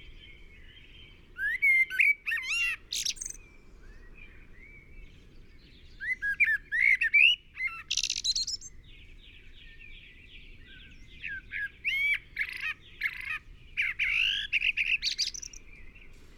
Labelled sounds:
Common Blackbird (Turdus merula)
- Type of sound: song